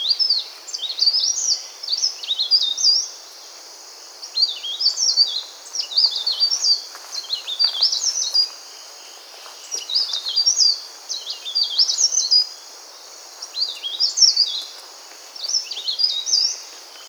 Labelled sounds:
Island Leaf Warbler (Phylloscopus poliocephalus)
- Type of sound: song